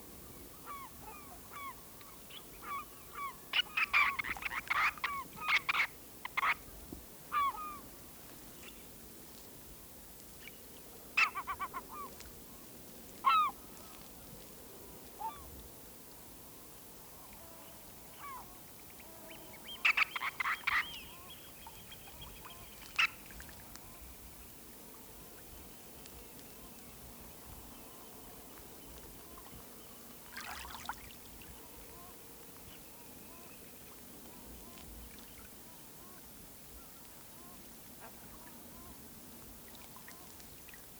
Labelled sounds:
Purple Sandpiper (Calidris maritima)